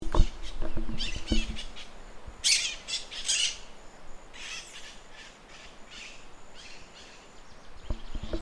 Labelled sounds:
Scarlet-fronted Parakeet (Psittacara wagleri)
- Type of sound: song
- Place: Liborina, Antioquia, Colombia
- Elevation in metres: 440
- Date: 2017-06-19 07:30
- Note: Probably same flock as XC414783 but at 200 meters from the first recording point. Recording distance was 20 meters